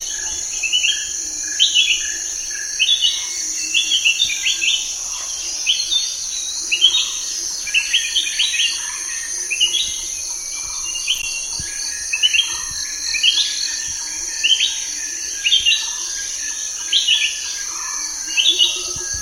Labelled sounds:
Spectacled Bulbul (Ixodia erythropthalmos)
- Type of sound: song
- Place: Taman Negara, Sungai Relau, Merapoh, Pahang, Malaysia
- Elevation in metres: 180
- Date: 2014-06-27 08:00
- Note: Think this is an excited song of Spectacled not Cream-vented as the file name states